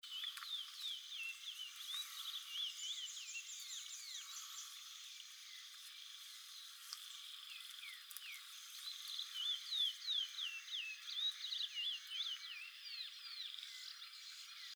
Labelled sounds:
Chestnut-bellied Seed Finch (Sporophila angolensis)
- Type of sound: song
- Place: São Luiz do Paraitinga, São Paulo, Brazil
- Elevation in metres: 1000
- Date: 2011-11-14 20:00